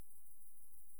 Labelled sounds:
Speckled Bush-cricket (Leptophyes punctatissima)
- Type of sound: calling song
- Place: Vaals, Vijlen, Groenenweg, Netherlands
- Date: 2017-09-01 22:00